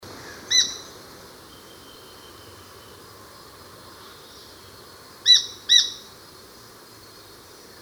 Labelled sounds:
Black-billed Treehunter (Thripadectes melanorhynchus)
- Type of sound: call
- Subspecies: melanorhynchus
- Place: Napo: km 11.6 Narupa-Loreto road, Ecuador
- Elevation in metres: 1350
- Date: 1994-01-08 06:10